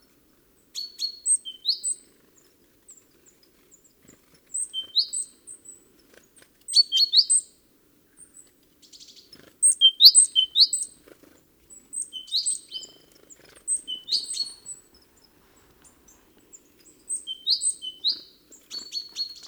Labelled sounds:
Great Tit (Parus major)
- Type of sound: lekking/play